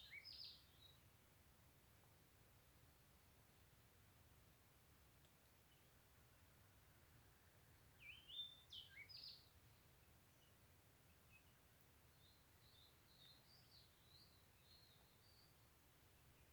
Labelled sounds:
Happy Wren (Pheugopedius felix)
- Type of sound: song